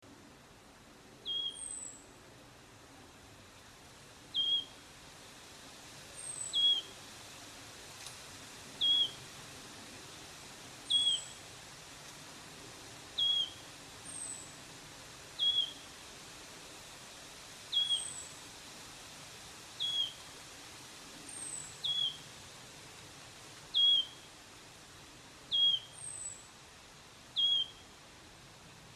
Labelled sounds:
Wood Warbler (Phylloscopus sibilatrix)
- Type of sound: call
- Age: juvenile
- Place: Heiligenberg (Heidelberg), Karlsruhe, Baden-Württemberg, Germany
- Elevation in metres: 440
- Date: 2019-07-07 15:14